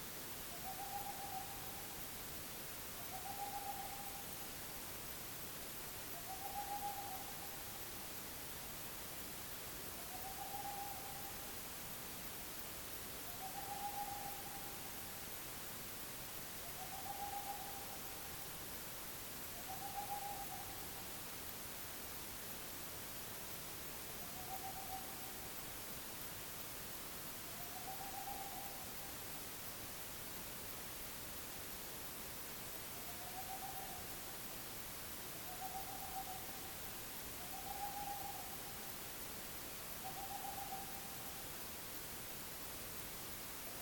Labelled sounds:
Boreal Owl (Aegolius funereus)